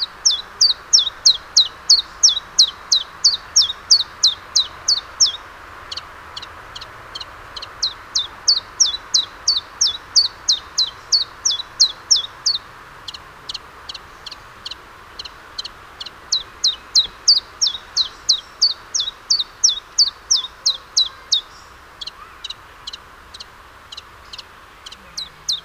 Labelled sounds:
Common Chiffchaff (Phylloscopus collybita)
- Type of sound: song